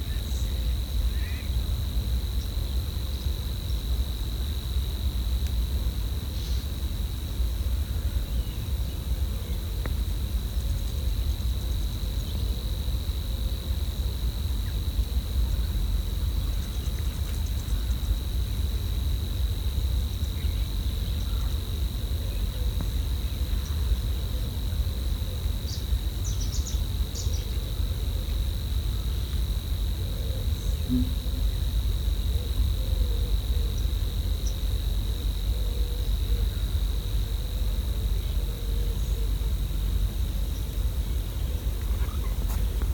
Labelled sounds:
Savi's Warbler (Locustella luscinioides)
- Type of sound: song